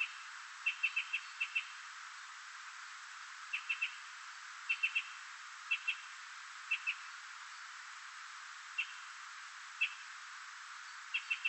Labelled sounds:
Red Crossbill (Loxia curvirostra)
- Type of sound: call